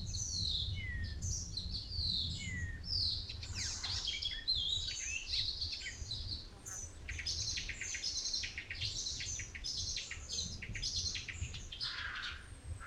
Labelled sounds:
Icterine Warbler (Hippolais icterina)
- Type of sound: song